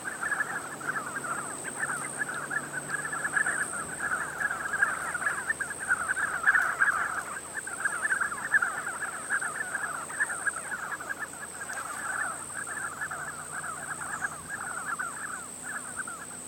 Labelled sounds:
Spotted Sandgrouse (Pterocles senegallus)
- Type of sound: flight call
- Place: Dhofar Governorate, Oman
- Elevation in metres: 130
- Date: 2023-10-28 10:00
- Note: A flock of roughly 150 birds coming at the oasis to drink. HPF 500Hz, -6dB. +12dB